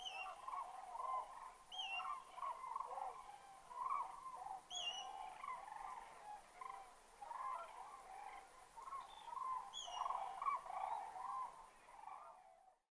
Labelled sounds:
Water Rail (Rallus aquaticus)